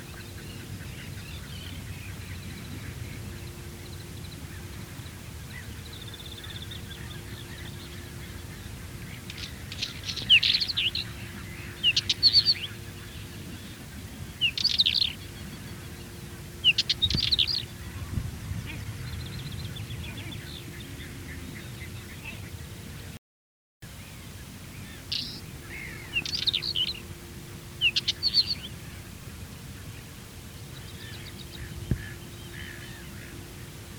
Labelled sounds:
Northern Wheatear (Oenanthe oenanthe)
- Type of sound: song